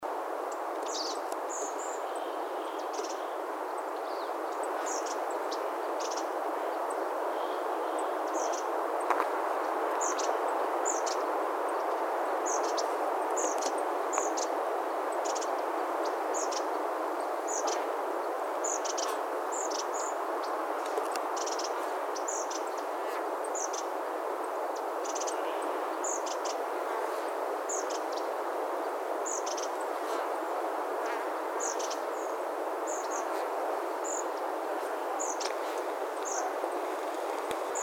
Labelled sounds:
Mexican Chickadee (Poecile sclateri)
- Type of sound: call
- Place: Rustler Park, Chiricahua Mountains, Cochise County, Arizona, United States
- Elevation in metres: 2600
- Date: 2009-05-09 13:30